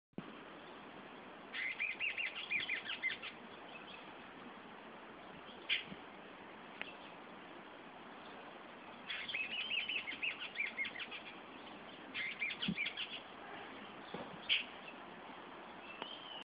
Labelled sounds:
Jungle Babbler (Argya striata)
- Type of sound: contact call or alarm call?
- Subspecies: malabarica
- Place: Chittoor, Agali, Palakkad, India
- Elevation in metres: 650
- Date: 2011-07-21
- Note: From Chittoor, Agali, Palakkar district, Kerala